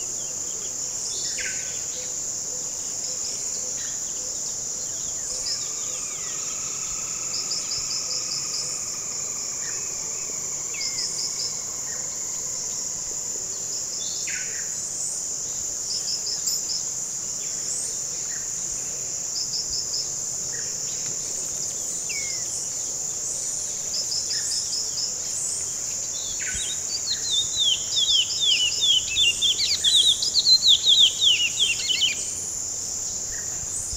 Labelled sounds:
Chestnut-bellied Seed Finch (Sporophila angolensis)
- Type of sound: song